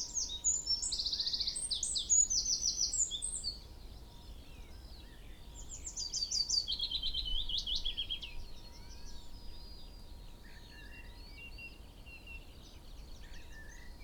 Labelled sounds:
Willow Warbler (Phylloscopus trochilus)
- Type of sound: song